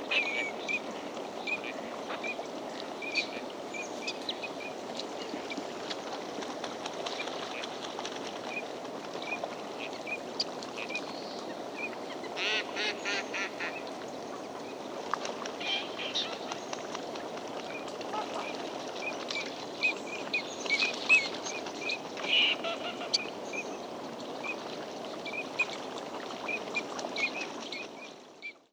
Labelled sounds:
Eurasian Teal (Anas crecca)
- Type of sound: call